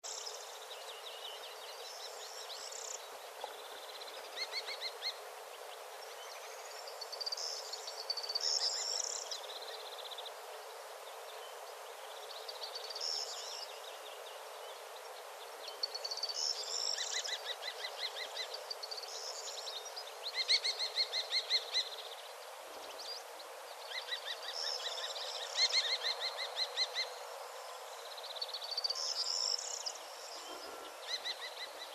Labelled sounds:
Common Kestrel (Falco tinnunculus)
- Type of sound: flight call
- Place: dehesa tornero, coria del río, sevilla, andalucía, Spain
- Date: 2015-04-03